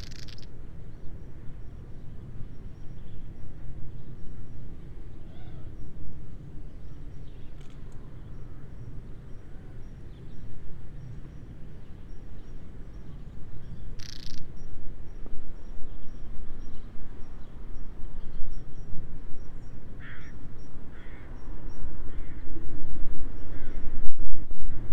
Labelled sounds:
Mistle Thrush (Turdus viscivorus)
- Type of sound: call